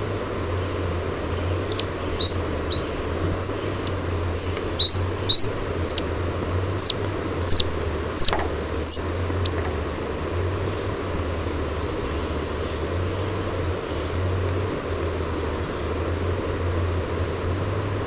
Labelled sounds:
Scaly-breasted Hummingbird (Phaeochroa cuvierii)
- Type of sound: song